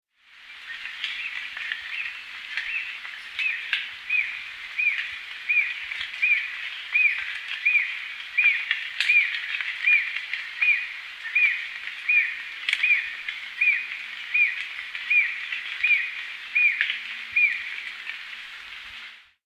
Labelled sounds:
Brown Nunlet (Nonnula brunnea)
- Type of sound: song
- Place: Allpahuayo - Mishana Reserve, Loreto, Peru
- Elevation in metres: 120
- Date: 2010-07-19 07:00